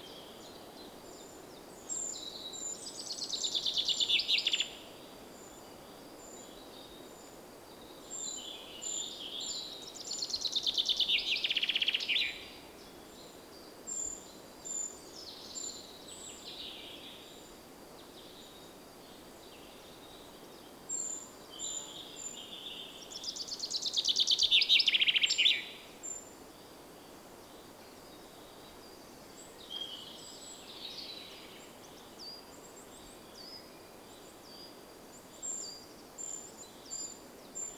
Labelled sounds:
Common Chaffinch (Fringilla coelebs)
- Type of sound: song